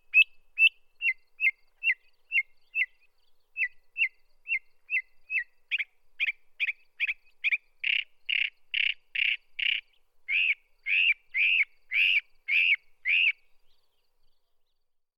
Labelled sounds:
Northern Mockingbird (Mimus polyglottos)
- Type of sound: song